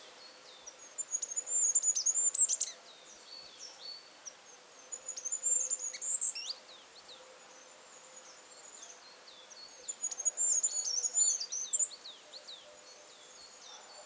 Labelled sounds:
Goldcrest (Regulus regulus)
- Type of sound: song